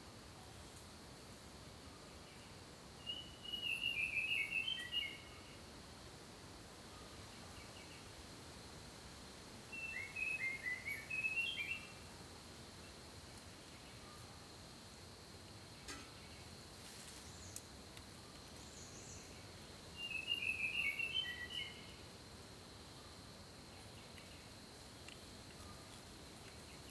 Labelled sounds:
Pale Blue Flycatcher (Cyornis unicolor)
- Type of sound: song